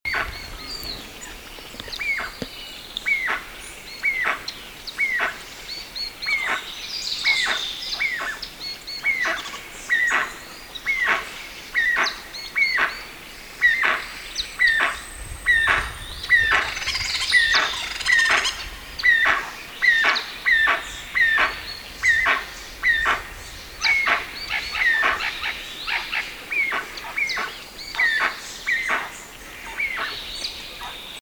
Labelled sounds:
Red-faced Guan (Penelope dabbenei)
- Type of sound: call
- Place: Laguna Esmeralda, Bolivia
- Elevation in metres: 2100
- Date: 2019-02-17 07:50